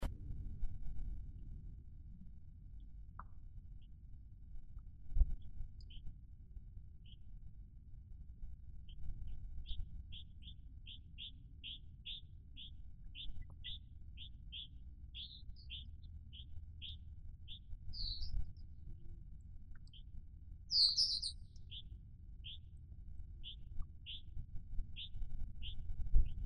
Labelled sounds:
Blue Whistling Thrush (Myophonus caeruleus)
- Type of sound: call
- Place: Sarahan, Shimla, Himachal Pradesh, India
- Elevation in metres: 2200
- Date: 2013-01-02 17:30